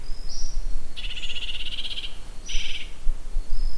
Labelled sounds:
Green-chinned Euphonia (Euphonia chalybea)
- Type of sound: call
- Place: Estrada Ribeirão do Tigre, Rio dos Cedros, Santa Catarina, Brazil
- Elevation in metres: 650
- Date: 2018-07-26 15:00